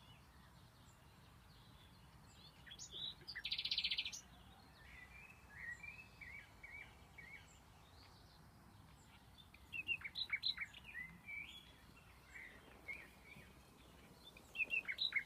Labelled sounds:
Common Nightingale (Luscinia megarhynchos)
- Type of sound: song